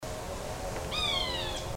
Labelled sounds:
Stripe-cheeked Woodpecker (Piculus callopterus)
- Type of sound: call
- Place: Altos del Torreón, Altos de Cerro Azul, Panama
- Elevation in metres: 800
- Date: 2014-10-26 10:30
- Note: A juvenile bird. Not a good recording but valuable for documenting the single-note call that this species occasionally gives